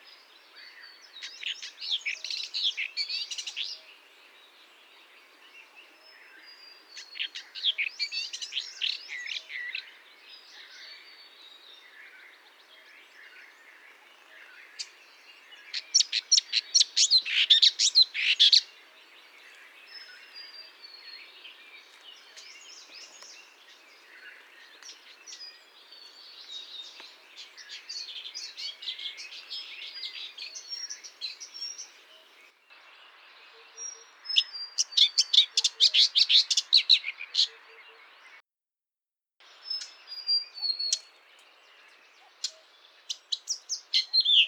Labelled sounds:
Blunt-winged Warbler (Acrocephalus concinens)